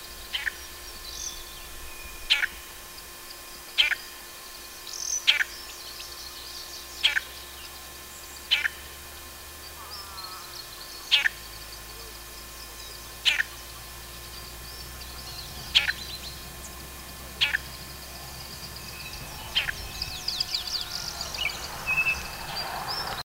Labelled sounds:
Crested Drongo (Dicrurus forficatus)
- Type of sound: song